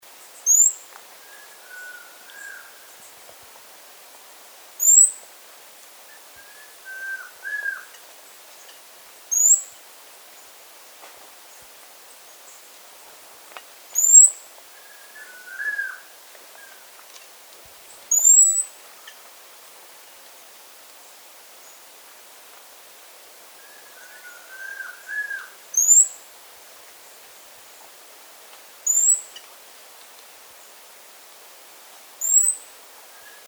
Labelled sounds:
Orange-breasted Fruiteater (Pipreola jucunda)
- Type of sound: call
- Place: Tandayapa Valley, Pichincha, Ecuador
- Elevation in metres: 2250
- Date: 2001-12-02 12:00
- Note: Calls from female. Probably a wandering bird as it was out of elevational range